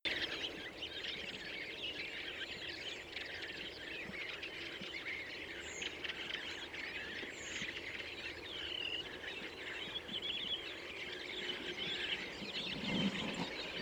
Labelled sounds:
Redwing (Turdus iliacus)
- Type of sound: alarm call, call, flight call, song
- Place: Moisson, Yvelines, Île-de-France, France
- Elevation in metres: 30
- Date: 2018-11-24 09:00